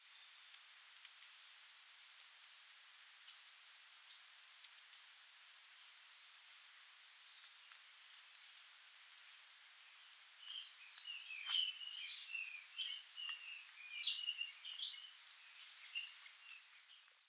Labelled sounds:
White-tailed Crested Flycatcher (Elminia albonotata)
- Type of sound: call, song
- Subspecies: albonotata
- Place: Gatamaiyu Forest Reserve, Kiambu County, Kenya
- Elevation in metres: 2300
- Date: 2018-09-09 10:00